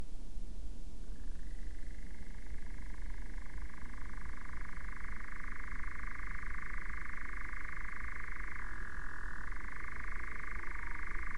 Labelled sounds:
European Nightjar (Caprimulgus europaeus)
- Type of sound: song
- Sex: male
- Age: adult
- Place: Bishops Wood, near Chipnall, Shropshire/Staffordshire, England, United Kingdom
- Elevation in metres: 140
- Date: 2020-06-04 03:00